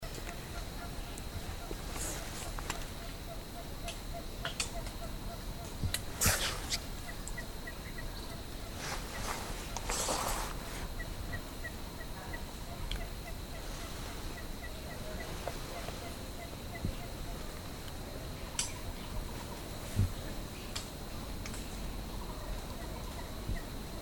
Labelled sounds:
Silver Pheasant (Lophura nycthemera)
- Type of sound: call
- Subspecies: whiteheadi
- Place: Jianfengling, Hainan Sheng, China
- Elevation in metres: 900
- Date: 2022-01-13 08:30